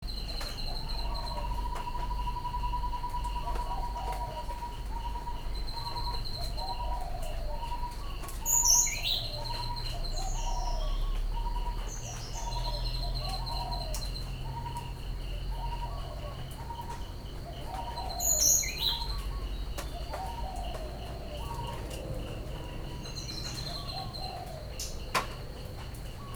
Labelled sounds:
Lineated Barbet (Psilopogon lineatus)
- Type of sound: song
- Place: Tambon Mae Win, Amphoe Mae Wang, Chang Wat Chiang Mai, Thailand
- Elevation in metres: 460
- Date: 2018-11-01 15:30